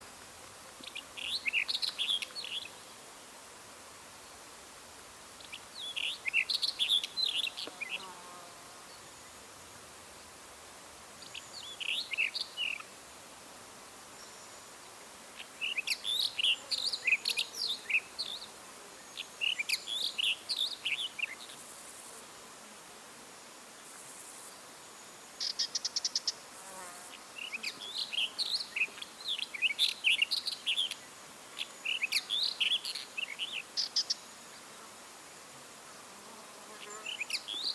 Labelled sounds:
Black Wheatear (Oenanthe leucura)
- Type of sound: song
- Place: Noroeste (near La Granja), Murcia, Región de Murcia, Spain
- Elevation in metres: 280
- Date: 2022-10-12